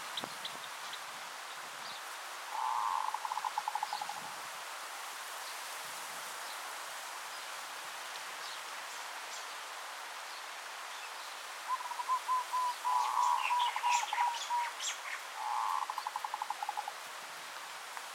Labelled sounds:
Zebra Dove (Geopelia striata)